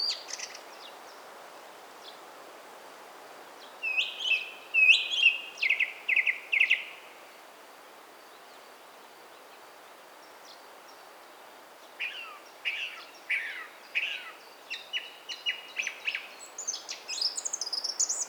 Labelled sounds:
Song Thrush (Turdus philomelos)
- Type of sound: song